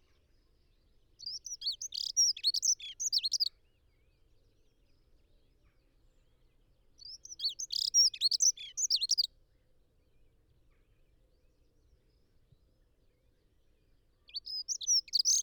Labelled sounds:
Dunnock (Prunella modularis)
- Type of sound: song